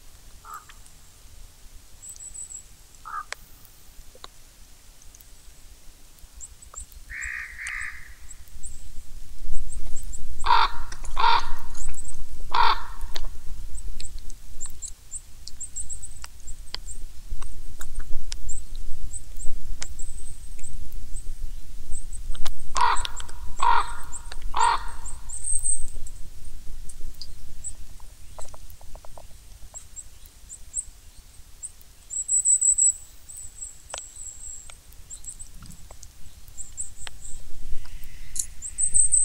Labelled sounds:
Northern Raven (Corvus corax)
- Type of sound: call